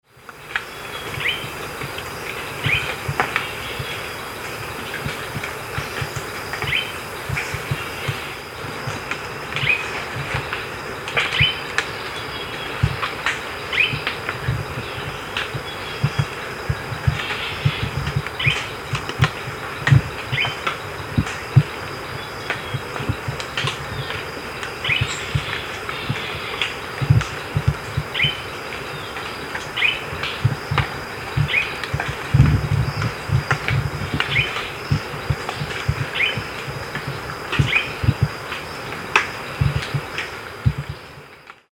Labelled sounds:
Blue-rumped Manakin (Lepidothrix isidorei)
- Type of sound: song
- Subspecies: isidorei
- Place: Morona-Santiago: Limón-Santa Susana de Chiviaza road, Ecuador
- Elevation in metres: 1460
- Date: 1997-05-19 08:10